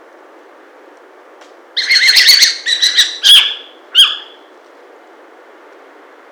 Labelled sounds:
Little Owl (Athene noctua)
- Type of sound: alarm call
- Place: Mondragon, Vaucluse, Provence-Alpes-Côte d'Azur, France
- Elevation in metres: 40
- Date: 2021-02-18 19:00
- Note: Because one tyto alba arrived on the site